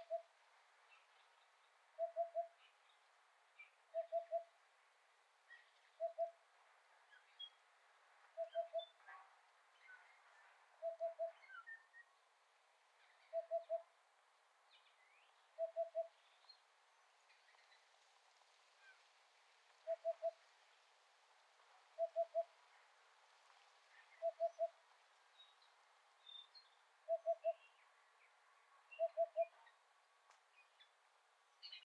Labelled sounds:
Eurasian Hoopoe (Upupa epops)
- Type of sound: song